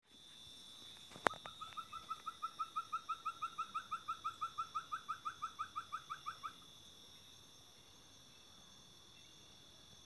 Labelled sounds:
Pacific Pygmy Owl (Glaucidium peruanum)
- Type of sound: song
- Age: adult
- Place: Pedro Vicente Maldonado, Pedro Vicente Maldonado, Pichincha, Ecuador
- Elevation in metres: 650
- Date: 2019-06-15 21:45